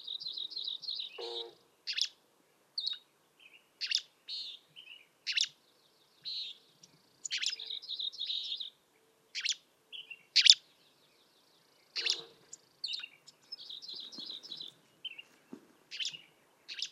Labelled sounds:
Black-throated Grey Warbler (Setophaga nigrescens)
- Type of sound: dawn song